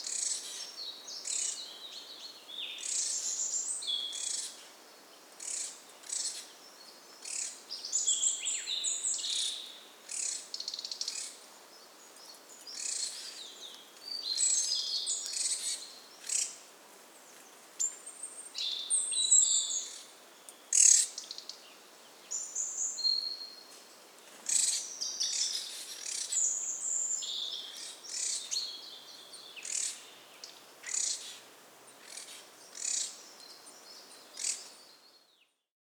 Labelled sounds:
Coal Tit (Periparus ater)
- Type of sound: call